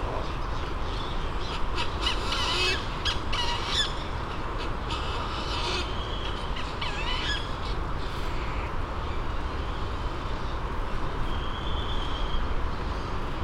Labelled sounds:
Bonin Petrel (Pterodroma hypoleuca)